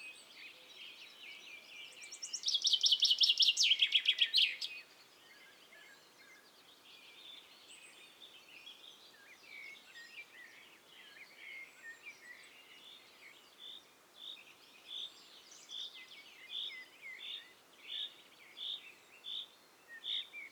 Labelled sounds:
Common Chaffinch (Fringilla coelebs)
- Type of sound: song